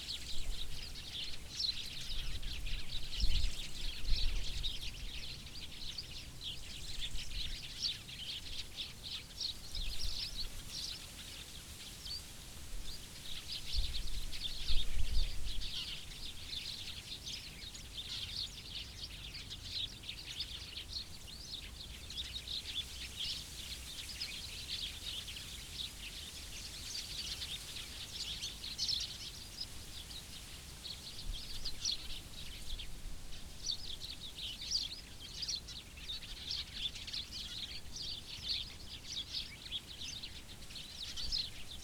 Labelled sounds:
Eurasian Tree Sparrow (Passer montanus)
- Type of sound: call